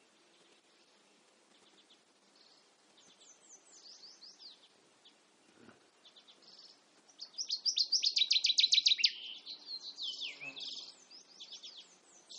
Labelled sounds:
Northern Waterthrush (Parkesia noveboracensis)
- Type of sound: song